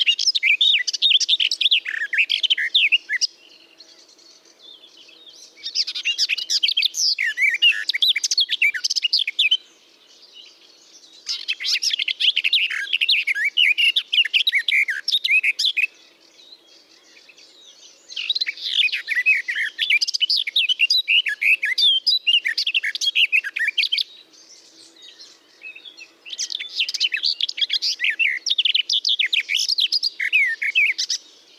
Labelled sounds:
Garden Warbler (Sylvia borin)
- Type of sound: song